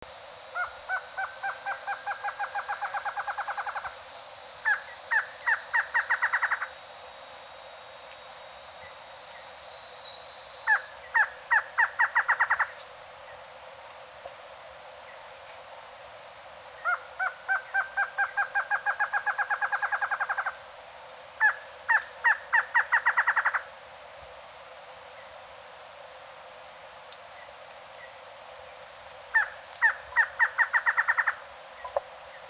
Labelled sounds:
Natterer's Slaty Antshrike (Thamnophilus stictocephalus)
- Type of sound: call, song
- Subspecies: stictocephalus
- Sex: male
- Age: adult
- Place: Darcinópolis, Darcinópolis, Tocantins, Brazil
- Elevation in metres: 300
- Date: 2019-02-18 05:30
- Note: FCF 2644